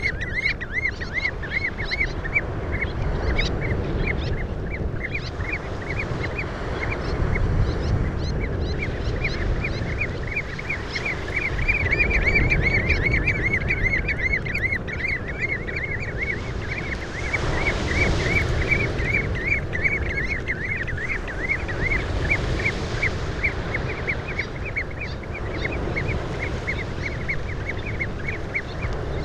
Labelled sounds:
Common Ringed Plover (Charadrius hiaticula)